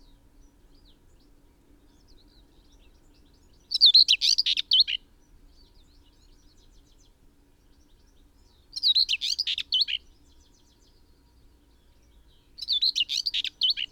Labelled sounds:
Common Whitethroat (Curruca communis)